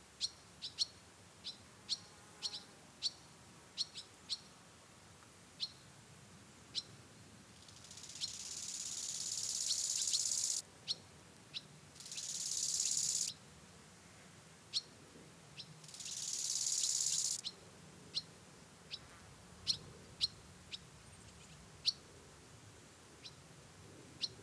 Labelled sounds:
Barn Swallow (Hirundo rustica)